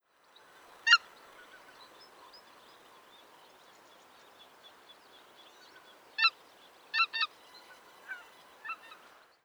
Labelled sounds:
Greater White-fronted Goose (Anser albifrons)
- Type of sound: flight call
- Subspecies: albifrons
- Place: Reola, Kambja Parish, Tartu maakond, Estonia
- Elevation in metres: 30
- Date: 2021-04-27 08:00